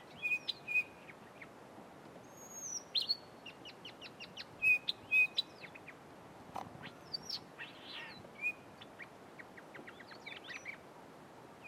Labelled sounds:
Chestnut-vented Warbler (Curruca subcoerulea)
- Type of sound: song